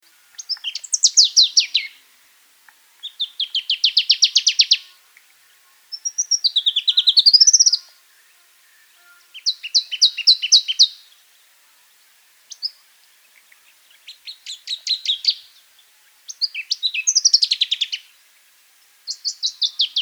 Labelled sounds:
Brown Woodland Warbler (Phylloscopus umbrovirens)
- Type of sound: song
- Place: Dinsho, Bale Mnts, Ethiopia
- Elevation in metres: 3200
- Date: 2015-12-13